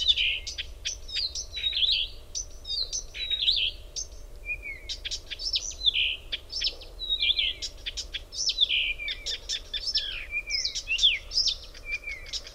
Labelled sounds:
Blyth's Reed Warbler (Acrocephalus dumetorum)